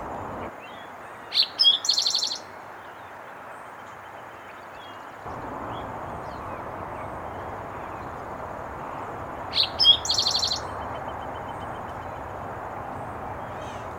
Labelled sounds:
Eastern Towhee (Pipilo erythrophthalmus)
- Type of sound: song